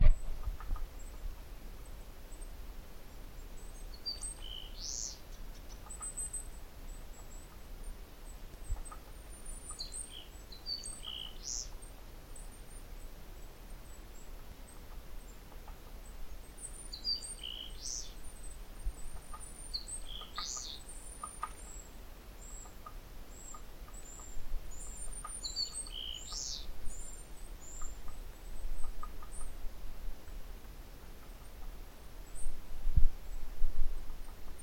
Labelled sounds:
Willow Tit (Poecile montanus)
- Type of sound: subsong
- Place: Uppsala, Uppsala län, Sweden
- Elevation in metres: 60
- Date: 2021-01-06 11:00